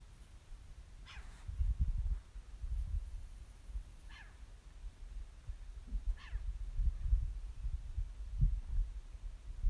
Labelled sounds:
Short-eared Owl (Asio flammeus)
- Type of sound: call
- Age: adult
- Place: Conewango, Cattaraugus County, New York, United States
- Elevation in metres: 380
- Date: 2020-12-31 16:39
- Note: This bird and 7 others were actively hunting the fallow agricultural fields in this area. Behind these fields are areas of mixed deciduous woods and wetlands. I was able to obtain this recording from one of the birds as it passed relatively close to roadside where I was parked